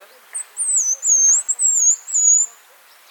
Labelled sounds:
African Spotted Creeper (Salpornis salvadori)
- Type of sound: song
- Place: Wondo Genet, Ethiopia
- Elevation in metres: 1950
- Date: 2011-01-31 06:09